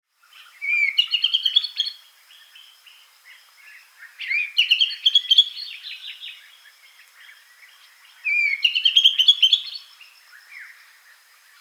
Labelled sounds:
White-browed Scrub Robin (Cercotrichas leucophrys)
- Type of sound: song
- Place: Kasanka National Park, Zambia
- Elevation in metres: 1200
- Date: 2020-04-09